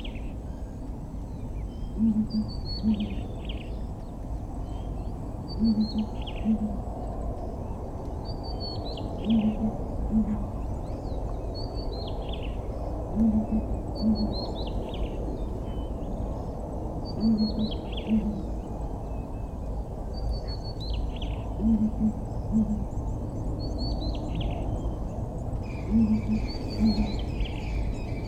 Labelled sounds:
Southern Ground Hornbill (Bucorvus leadbeateri)
- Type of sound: call